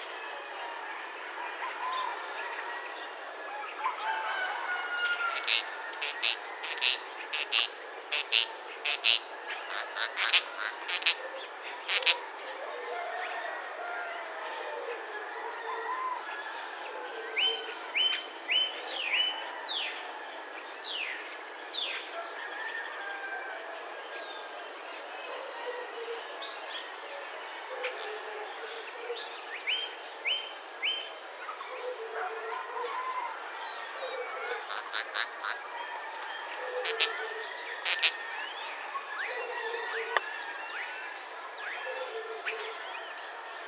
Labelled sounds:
Masked Tityra (Tityra semifasciata)